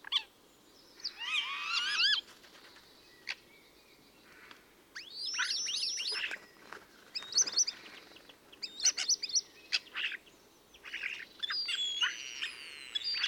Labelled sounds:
Common Starling (Sturnus vulgaris)
- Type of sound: song